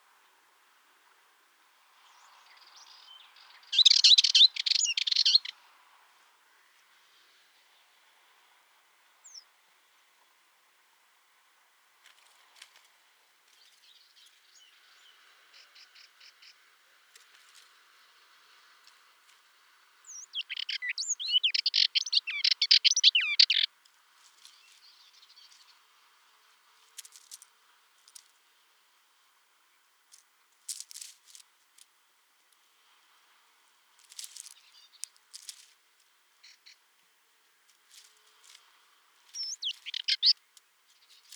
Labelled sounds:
Dartford Warbler (Curruca undata)
- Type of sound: song